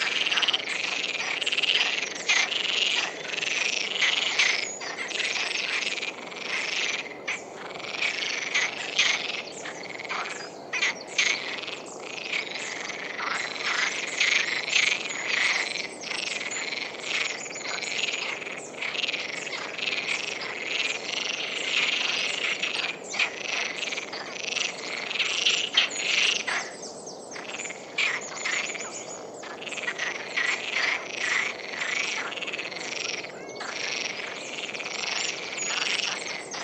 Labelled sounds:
Iberian Green Frog (Pelophylax perezi)